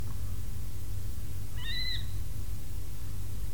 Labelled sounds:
Little Grebe (Tachybaptus ruficollis)
- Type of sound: flight call, nocturnal flight call
- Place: Great Britain (near Hunmanby), North Yorkshire, England, United Kingdom
- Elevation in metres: 60
- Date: 2021-06-05 00:35